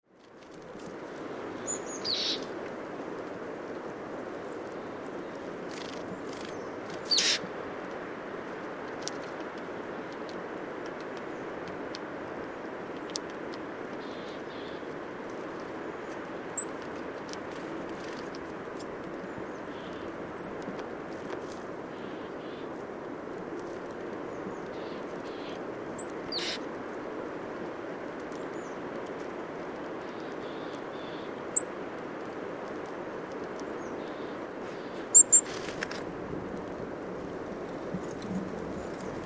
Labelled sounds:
Willow Tit (Poecile montanus)
- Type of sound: call
- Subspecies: borealis
- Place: Virkkula, Kuusamo, Finland
- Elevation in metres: 261
- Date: 2010-04-12 18:30
- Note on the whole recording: willow tit flitting about foraging in trees around a bird feeder giving various short calls